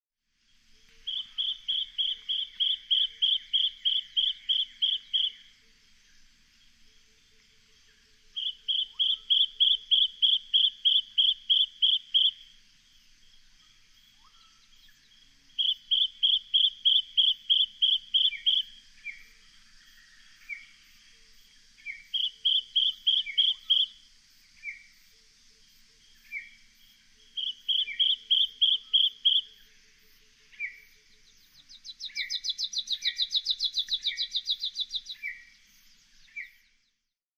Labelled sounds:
Sharpe's Apalis (Apalis sharpii)
- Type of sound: song
- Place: Bobiri Butterfly Reserve, Ghana
- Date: 2022-03-12 16:30